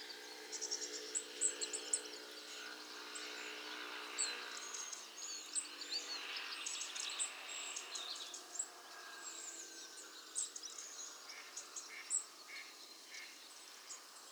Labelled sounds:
Common Firecrest (Regulus ignicapilla)